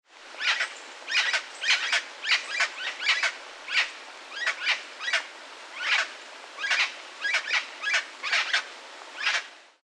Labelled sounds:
Colombian Chachalaca (Ortalis columbiana)
- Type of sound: call
- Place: Alrededores de Roncesvalles_Tolima, Colombia
- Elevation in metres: 2500
- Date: 2000-01-07
- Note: Calls of 3-4 birds in persecutions